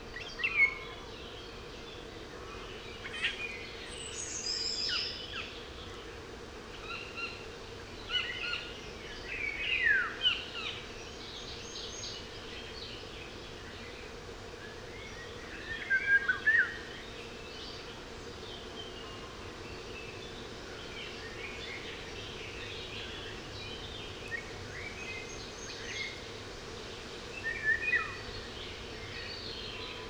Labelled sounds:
Eurasian Golden Oriole (Oriolus oriolus)